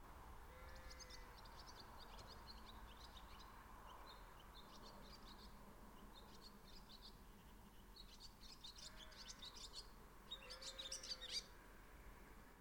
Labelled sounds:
Barn Swallow (Hirundo rustica)
- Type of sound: call, flight call, song
- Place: Great Britain (near Kites Hardwick), Warwickshire, England, United Kingdom
- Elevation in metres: 70
- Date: 2020-05-20 04:00